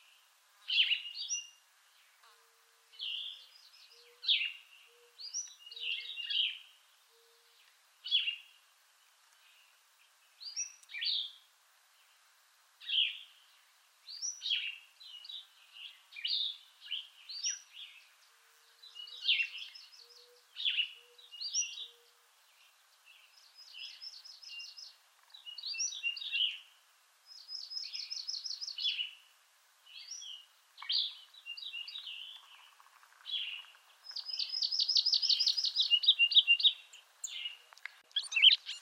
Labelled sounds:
Plumbeous Vireo (Vireo plumbeus)
- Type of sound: song